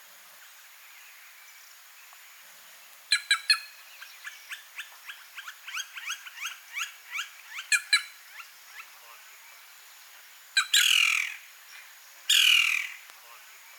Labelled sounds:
White-naped Jay (Cyanocorax cyanopogon)
- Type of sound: call
- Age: adult
- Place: Hotel Pedra dos Ventos, Quixada-CE, Ceará, Brazil
- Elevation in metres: 200
- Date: 2022-03-17 15:40
- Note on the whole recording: Single individual calling from about 6 meters high in tall trees near trail